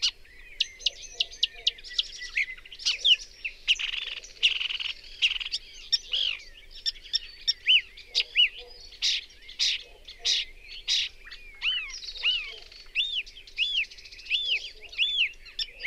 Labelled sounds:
Marsh Warbler (Acrocephalus palustris)
- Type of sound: song